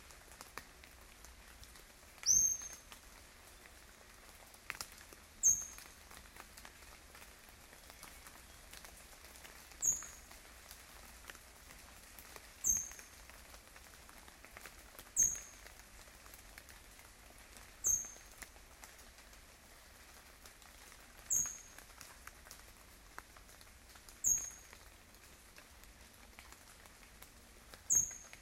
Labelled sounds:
Yellowish Flycatcher (Empidonax flavescens)
- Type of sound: call